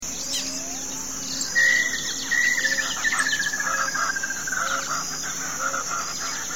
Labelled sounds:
Small-billed Tinamou (Crypturellus parvirostris)
- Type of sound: song
- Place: Buena Vista, Santa Cruz, Bolivia
- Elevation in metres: 325
- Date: 1994-12-09 7:30